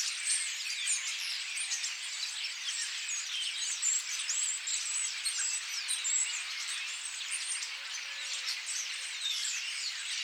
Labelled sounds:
Common Starling (Sturnus vulgaris)